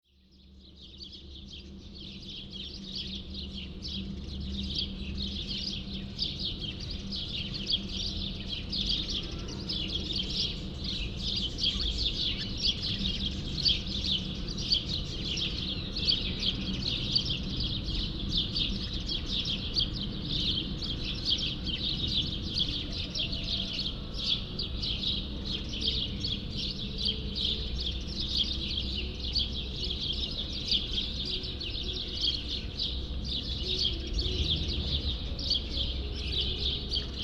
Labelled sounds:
House Sparrow (Passer domesticus)
- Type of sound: song
- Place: Göksü delta, Turkey
- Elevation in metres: 0
- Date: 2007-05-21 05:30